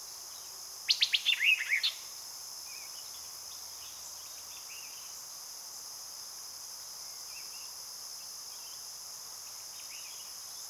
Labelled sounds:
White-eyed Vireo (Vireo griseus)
- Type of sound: song